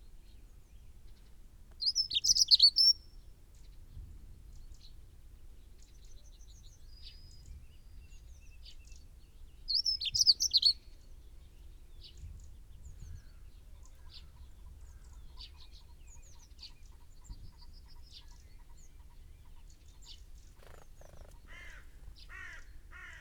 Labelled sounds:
Dunnock (Prunella modularis)
- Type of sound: call